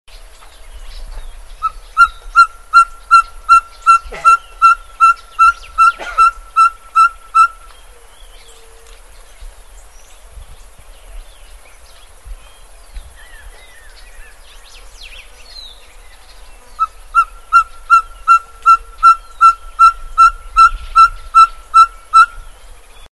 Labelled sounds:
Ferruginous Pygmy Owl (Glaucidium brasilianum)
- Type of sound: song
- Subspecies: pallens
- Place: Laguna Capitan, Cuenca Upper Yacare Sur, Dpto Presidente Hayes, Paraguay
- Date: 2007-10-02 09:00
- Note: Chaco ssp tucumanum treated as distinct by Konig et al